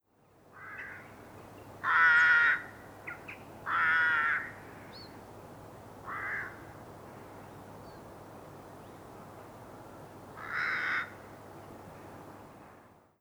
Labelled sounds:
Rook (Corvus frugilegus)
- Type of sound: call
- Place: Tartu, Tartu City, Tartu maakond, Estonia
- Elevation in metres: 70
- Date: 2020-08-12 06:30
- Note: HPF, noise reduction